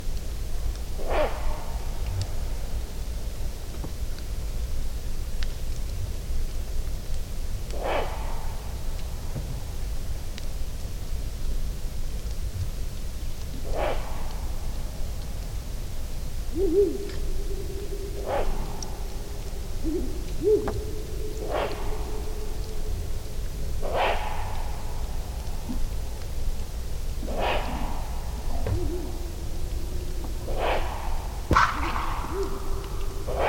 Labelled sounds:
Ural Owl (Strix uralensis)
- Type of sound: song
- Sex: female, male
- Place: Östervålaområdet, Uppland, Sweden
- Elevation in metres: 60
- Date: 2023-03-15 00:30
- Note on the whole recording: 02:30.0 Song, female 02:27.5 Sexy time The northern lights switching on and off, and forming vertical strands of reddish light in the background beyond the tree line where the couple sat, made the event an extraordinary experience